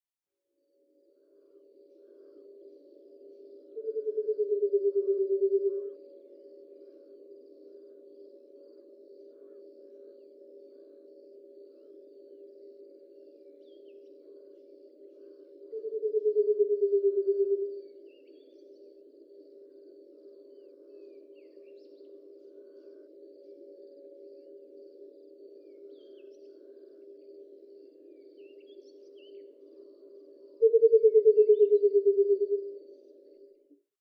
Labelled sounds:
Burchell's Coucal (Centropus burchellii)
- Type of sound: song
- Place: Creighton area, Kwazulu-Natal, South Africa
- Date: 2014-10-28 05:00